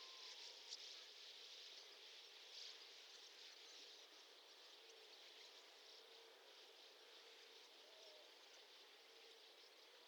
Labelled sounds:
Sand Martin (Riparia riparia)
- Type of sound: flight call